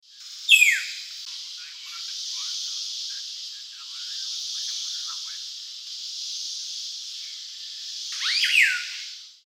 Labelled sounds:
Rufous Piha (Lipaugus unirufus)
- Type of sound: call
- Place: Omar Torrijos N.P., El Cope, Cocle province, Panama
- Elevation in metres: 200
- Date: 2005-07-01
- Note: call solicited by clapping